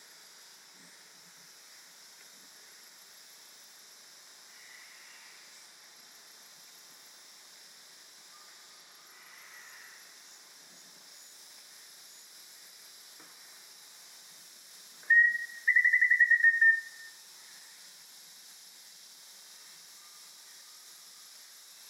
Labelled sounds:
Black-faced Antthrush (Formicarius analis)
- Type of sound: song